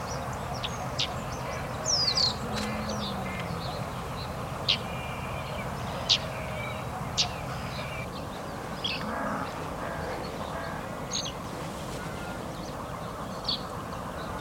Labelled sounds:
Common Reed Bunting (Emberiza schoeniclus)
- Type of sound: call
- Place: Genêts, Manche, Normandie, France
- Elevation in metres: 10
- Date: 2022-02-11 08:00